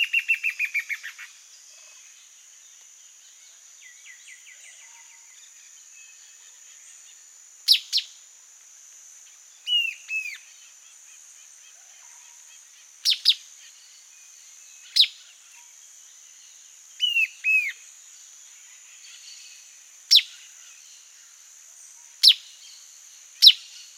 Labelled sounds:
Ash-breasted Antbird (Myrmoborus lugubris)